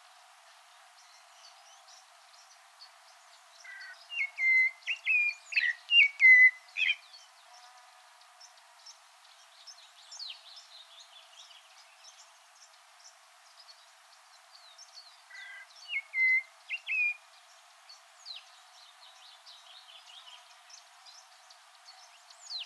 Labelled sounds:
Rufous-bellied Thrush (Turdus rufiventris)
- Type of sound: song